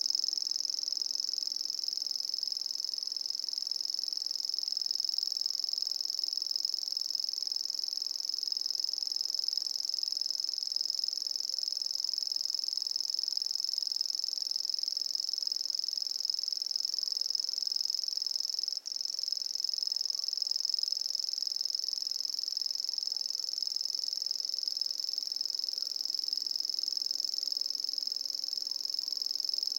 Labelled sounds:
Common Grasshopper Warbler (Locustella naevia)
- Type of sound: song